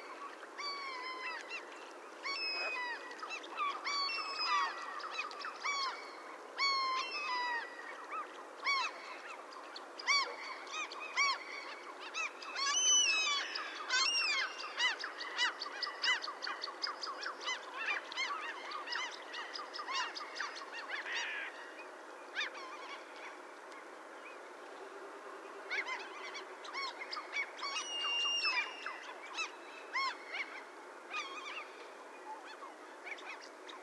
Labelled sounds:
Common Shelduck (Tadorna tadorna)
- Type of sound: call